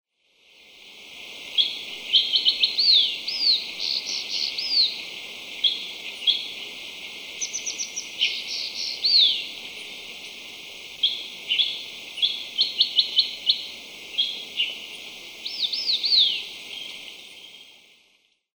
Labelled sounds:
Orange-crowned Euphonia (Euphonia saturata)
- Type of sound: song
- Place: Pichincha: near Golondrinas, Río Guayllabamba, Ecuador
- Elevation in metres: 300